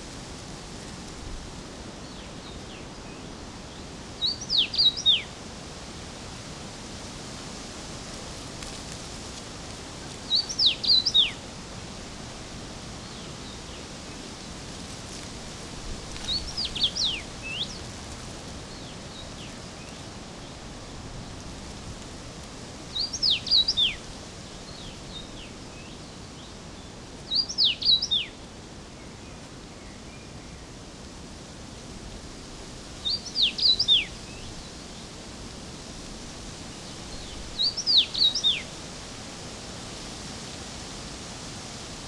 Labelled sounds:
Common Rosefinch (Carpodacus erythrinus)